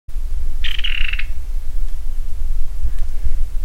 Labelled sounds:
Ochre-faced Tody-Flycatcher (Poecilotriccus plumbeiceps)
- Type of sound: song
- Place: Boquerón, Paraguay
- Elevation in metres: 150
- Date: 2016-07-20 08:50
- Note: Hábitat: matorral de ribera del cauce del Pilcomayo